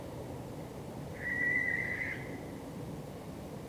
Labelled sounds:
Western Barn Owl (Tyto alba)
- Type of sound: call, flight call
- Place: Great Britain (near Meppershall), Central Bedfordshire, England, United Kingdom
- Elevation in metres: 70
- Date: 2019-09-14 00:01